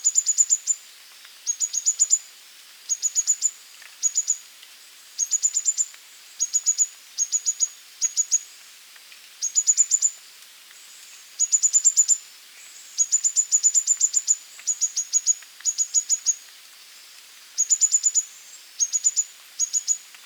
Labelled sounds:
Lina's Sunbird (Aethopyga linaraborae)
- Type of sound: song